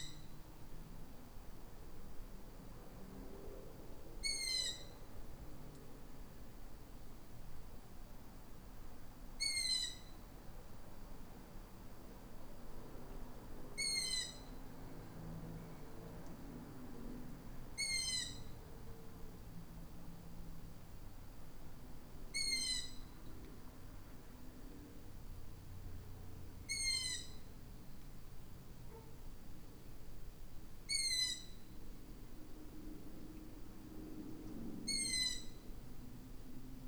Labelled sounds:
Long-eared Owl (Asio otus)
- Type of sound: begging call